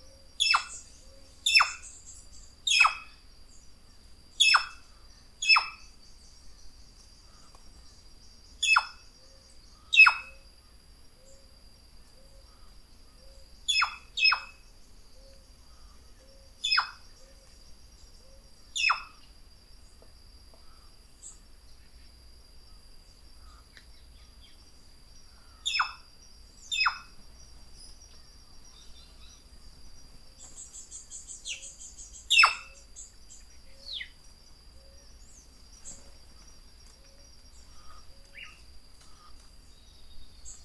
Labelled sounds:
Plush-crested Jay (Cyanocorax chrysops)
- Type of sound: song